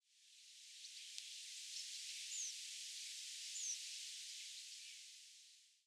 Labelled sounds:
Olive-backed Pipit (Anthus hodgsoni)
- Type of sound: flight call
- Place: Westenschouwen, Schouwen-Duiveland, Zeeland, Netherlands
- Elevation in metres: 10
- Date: 2023-10-16 11:48